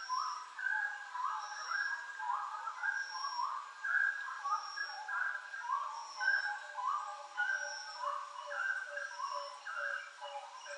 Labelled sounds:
Grey-cowled Wood Rail (Aramides cajaneus)
- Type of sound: song